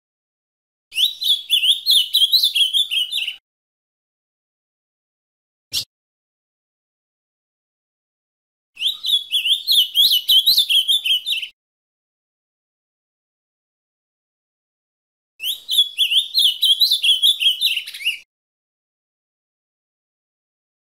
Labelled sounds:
Ultramarine Grosbeak (Cyanoloxia brissonii)
- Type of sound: Mineiro